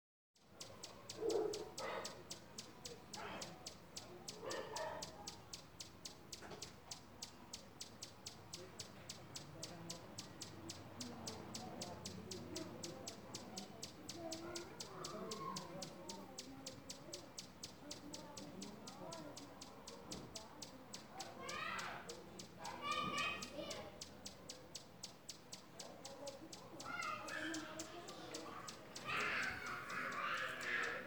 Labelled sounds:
Swallow-tailed Hummingbird (Eupetomena macroura)
- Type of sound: aberrant, song
- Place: Brasília DF., Brazil
- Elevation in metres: 1000
- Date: 2021-04-06 16:05